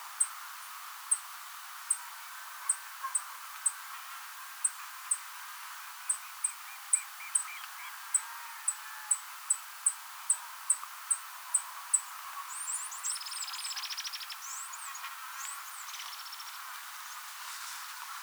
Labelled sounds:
Bay-crowned Brushfinch (Atlapetes seebohmi)
- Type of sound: call
- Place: Vilcabamba, Loja, Ecuador
- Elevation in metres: 1600
- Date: 2023-03-24 09:30